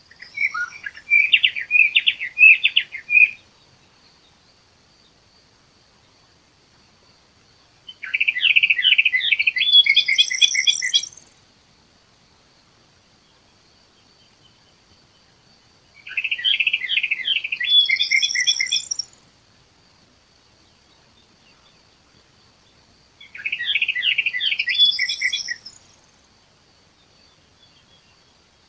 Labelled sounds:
Eastern Orphean Warbler (Curruca crassirostris)
- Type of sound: song